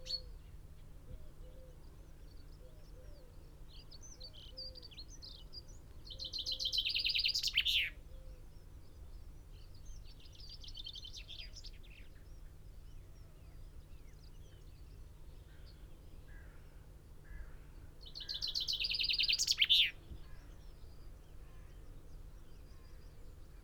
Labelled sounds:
Common Chaffinch (Fringilla coelebs)